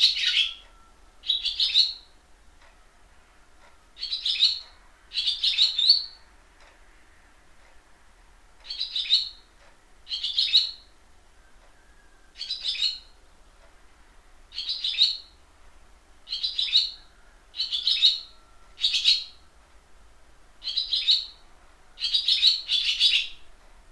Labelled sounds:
Barn Swallow (Hirundo rustica)